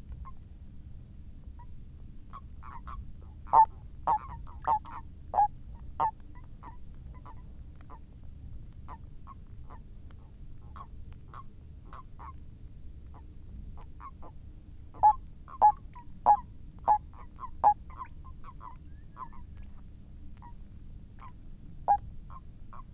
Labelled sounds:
Common Toad (Bufo bufo)
- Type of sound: advertisement call